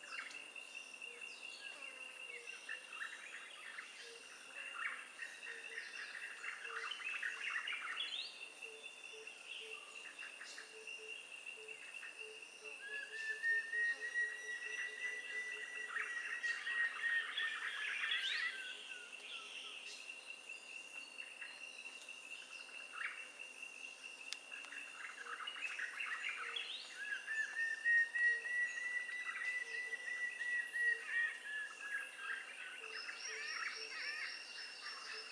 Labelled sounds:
Chocolate-backed Kingfisher (Halcyon badia)
- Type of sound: song